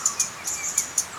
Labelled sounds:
Banded Bay Cuckoo (Cacomantis sonneratii)
- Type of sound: call
- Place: Kakkadampoyil, Malappuram, Kerala, India
- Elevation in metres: 650
- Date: 2015-02-08 08:00